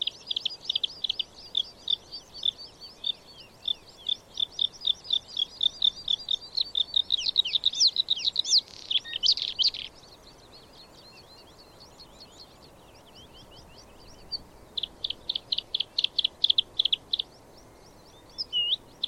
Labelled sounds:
Bluethroat (Luscinia svecica)
- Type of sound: song